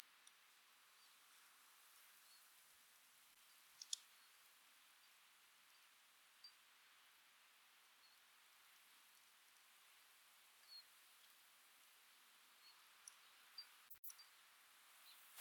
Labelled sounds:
Common Chiffchaff (Phylloscopus collybita)
- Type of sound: call
- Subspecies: tristis
- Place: Hoek van Holland, Rotterdam, Zuid-Holland, Netherlands
- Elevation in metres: 10
- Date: 2023-11-07 09:19